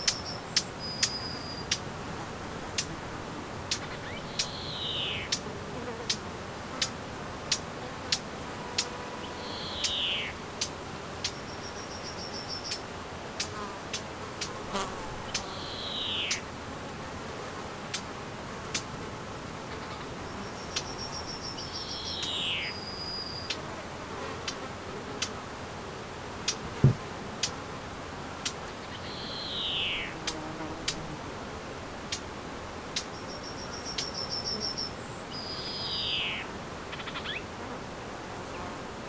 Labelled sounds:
Lesser Whitethroat (Curruca curruca)
- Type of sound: call